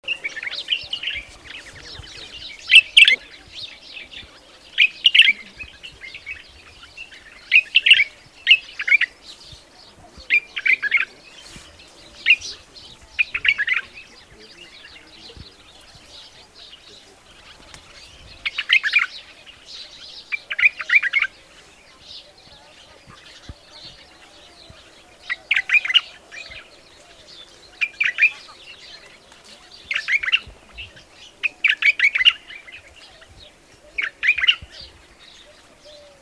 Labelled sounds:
White-eared Bulbul (Pycnonotus leucotis)
- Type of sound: call, song
- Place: West of Chhari Lake, Kutch, Gujarat (1), India
- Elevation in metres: 10
- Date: 2012-02-18 08:00
- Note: Several birds in bushes and trees along agricultural fields near Fulay hamlet